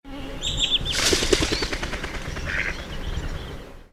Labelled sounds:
Mallard (Anas platyrhynchos)
- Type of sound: call
- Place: Kvelia, Lierne, Trøndelag, Norway
- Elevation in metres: 320
- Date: 2020-06-21 23:20
- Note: Flushed